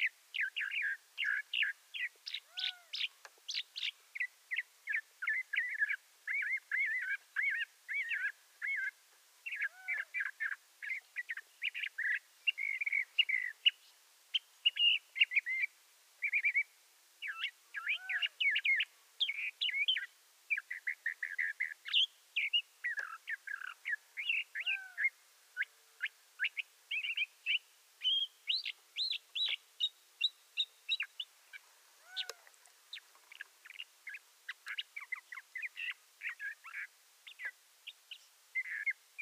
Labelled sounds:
Northern Mockingbird (Mimus polyglottos)
- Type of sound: song